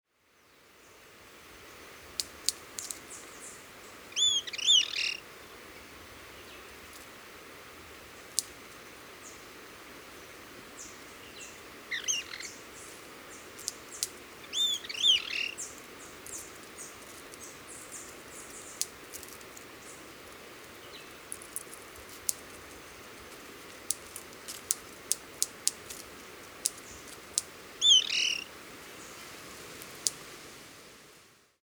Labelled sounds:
Southern Antpipit (Corythopis delalandi)
- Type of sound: call, subsong
- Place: Tinguá, Nova Iguaçu, Rio de Janeiro, Brazil
- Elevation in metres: 350
- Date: 2020-08-11 09:00
- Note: 2 indv